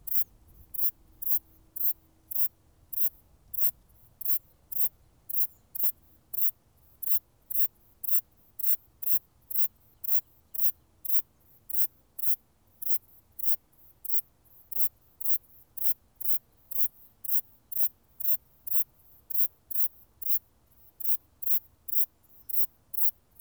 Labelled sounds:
Ephippiger diurnus
- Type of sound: calling song